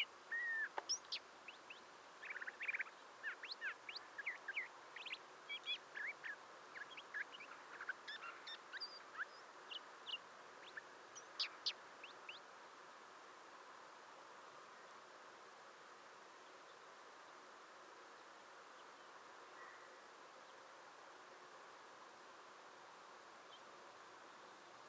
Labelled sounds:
Curve-billed Thrasher (Toxostoma curvirostre)